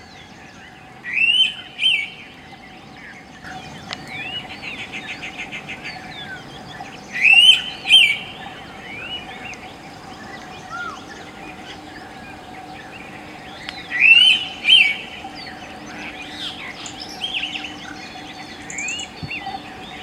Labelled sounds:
Indian Pitta (Pitta brachyura)
- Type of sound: call